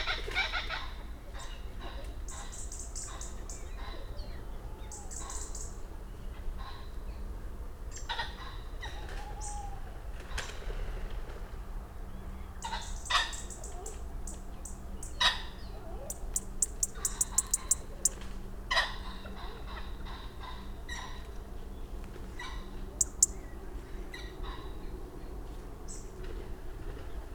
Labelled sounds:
Common Pheasant (Phasianus colchicus)